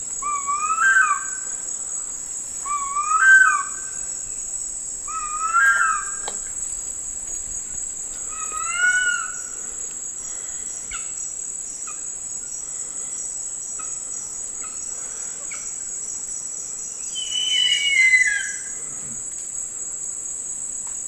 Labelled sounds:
Harpy Eagle (Harpia harpyja)
- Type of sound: call, song
- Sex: male
- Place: Gareno Lodge, Napo, Ecuador
- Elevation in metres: 360
- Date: 2017-08-01 10:30
- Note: Adult male calling from a tree near the nest. Female was at the nest